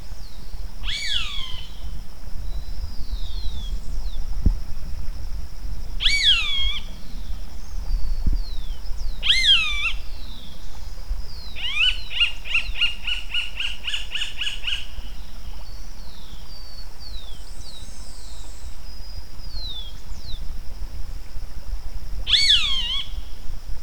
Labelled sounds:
Roadside Hawk (Rupornis magnirostris)
- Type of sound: song